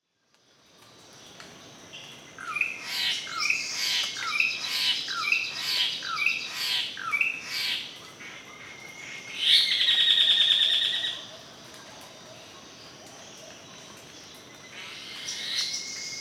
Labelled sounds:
Shining Flycatcher (Myiagra alecto)
- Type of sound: song
- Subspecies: wardelli
- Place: Marrdja Boardwalk, Daintree National Park, Queensland, Australia
- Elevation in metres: 20
- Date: 2017-01-17 06:00